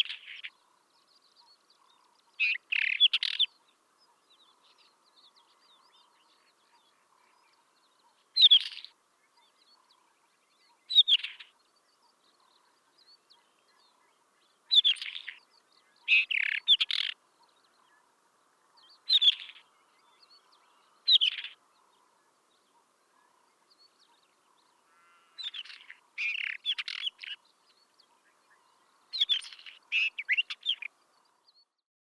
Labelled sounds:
Capped Wheatear (Oenanthe pileata)
- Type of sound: song